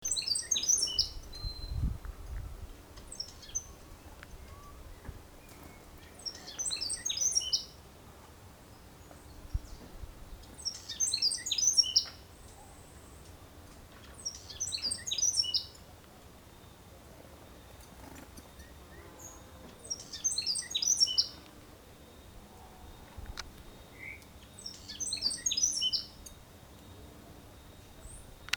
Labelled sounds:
Rufous-browed Wren (Troglodytes rufociliatus)
- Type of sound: song
- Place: Montaña de Isopo, Honduras
- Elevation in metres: 1400
- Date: 2016-05-01 08:00